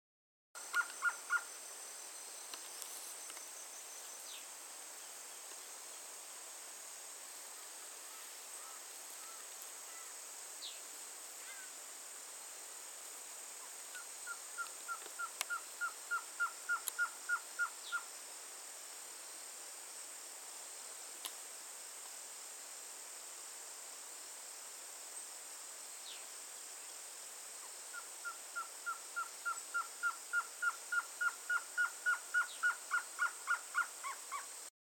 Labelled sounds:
Surucua Trogon (Trogon surrucura)
- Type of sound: song
- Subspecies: surrucura
- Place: Brazil Nova Veneza, Santa Catarina, Brazil
- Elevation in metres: 90
- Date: 2012-07-08 14:30